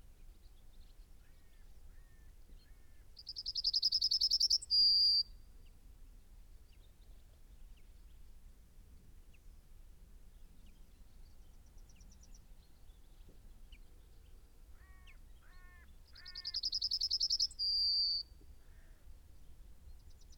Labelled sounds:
Yellowhammer (Emberiza citrinella)
- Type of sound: song